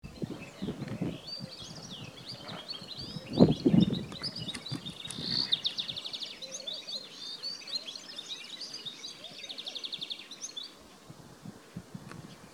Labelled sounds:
Yemen Linnet (Linaria yemenensis)
- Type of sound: song
- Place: Abha, Aseer Province, Saudi Arabia
- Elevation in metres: 2500
- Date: 2019-04-13 07:00
- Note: Singing from a tree top